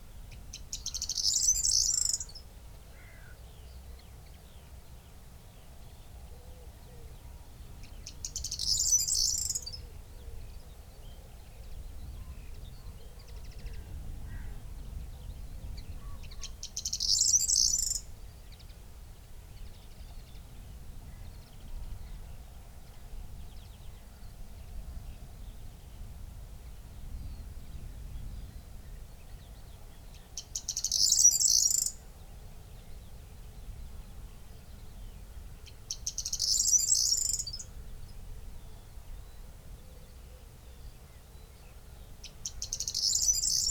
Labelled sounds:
Corn Bunting (Emberiza calandra)
- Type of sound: song